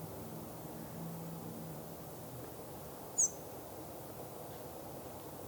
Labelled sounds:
European Robin (Erithacus rubecula)
- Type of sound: aberrant, call
- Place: Arnhem, Arnhem, Gelderland, Netherlands
- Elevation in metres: 10
- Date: 2015-11-02 03:55